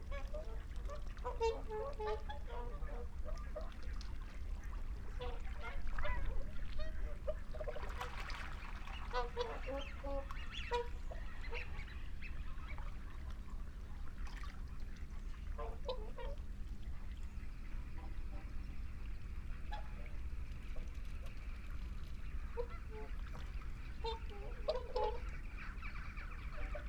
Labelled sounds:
Whooper Swan (Cygnus cygnus)